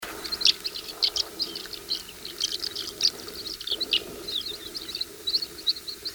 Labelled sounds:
Mongolian Short-toed Lark (Calandrella dukhunensis)
- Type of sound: flight call
- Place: Nr BITS Pilani, Goa Campus, Sancoale, South Goa., India
- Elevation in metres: 70
- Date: 2015-12-03 10:30
- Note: Flock of 50+ larks